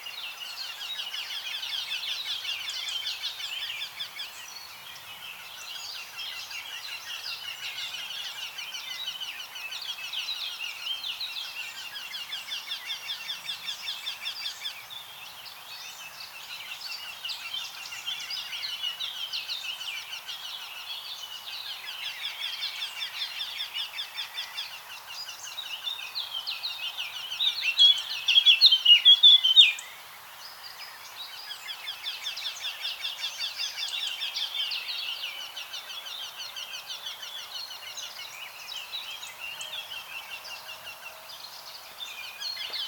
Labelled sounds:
Eurasian Wryneck (Jynx torquilla)
- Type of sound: song